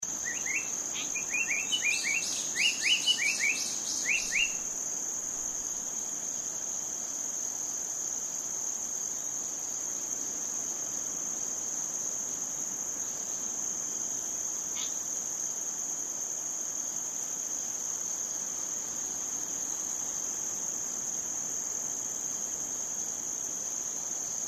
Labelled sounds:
Japanese Paradise Flycatcher (Terpsiphone atrocaudata)
- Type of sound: call, song
- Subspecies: periophthalmica
- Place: Lanyu Township, Taitung County, Taiwan
- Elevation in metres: 60
- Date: 2015-04-14 13:36
- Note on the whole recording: Song and call of a long-tailed black morph male individual, within 5 meters